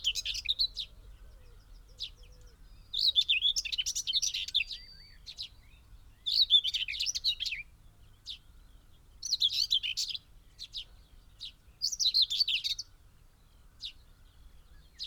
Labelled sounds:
Common Whitethroat (Curruca communis)
- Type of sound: song